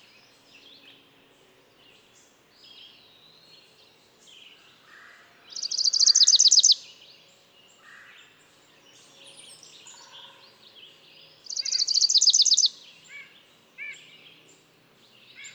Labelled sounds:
Cerulean Warbler (Setophaga cerulea)